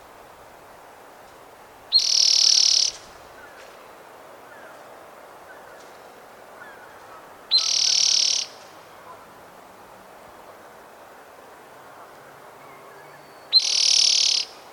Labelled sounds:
Spotted Towhee (Pipilo maculatus)
- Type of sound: song